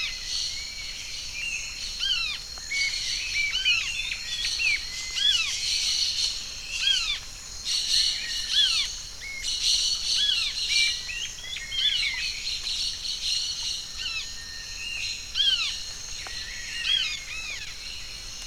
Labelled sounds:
Amazonian Streaked Antwren (Myrmotherula multostriata)